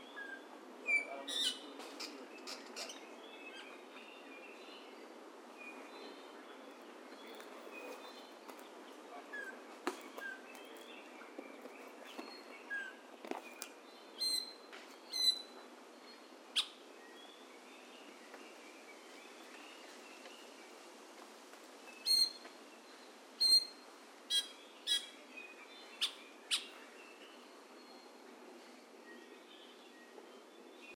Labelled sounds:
Iiwi (Drepanis coccinea)